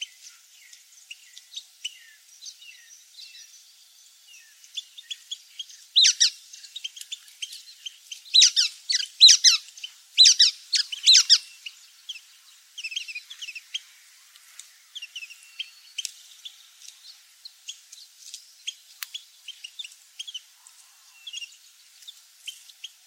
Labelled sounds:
Brown-headed Nuthatch (Sitta pusilla)
- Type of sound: call